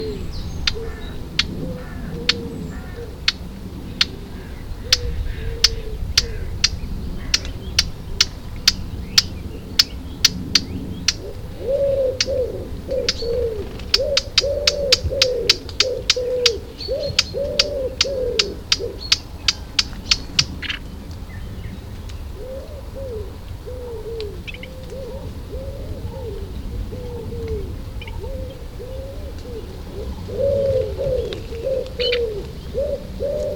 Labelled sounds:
Eurasian Blackcap (Sylvia atricapilla)
- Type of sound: call
- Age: juvenile
- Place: Limours, Essonne, Île-de-France, France
- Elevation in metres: 180
- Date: 2021-07-25 07:00